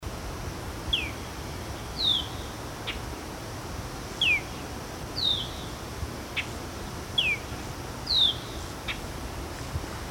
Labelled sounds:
Greyish Baywing (Agelaioides badius)
- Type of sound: song
- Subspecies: badius
- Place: Salta: Vaqueros, 12 km N Salta, Argentina
- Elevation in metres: 1260
- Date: 2009-03-24
- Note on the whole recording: First 31 s natural, rest after pb. Tape ref. A 124-132, 138-144